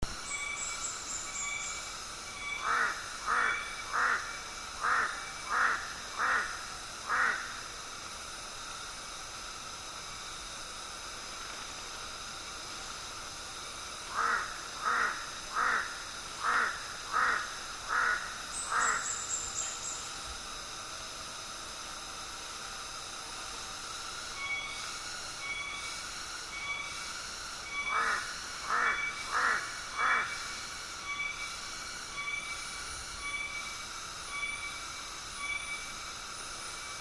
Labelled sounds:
Large-billed Crow (Corvus macrorhynchos)
- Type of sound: call
- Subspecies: macrorhynchos
- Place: Mindanao; Zamboanga, Pasonanca Watershed Reserve, Cabonegro, Philippines
- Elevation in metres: 650
- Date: 2009-12-09
- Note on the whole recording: Previously published on AVoCet as AV10906. Certainty: 100%. ID determined by: seen poorly. GPS: recordist's estimate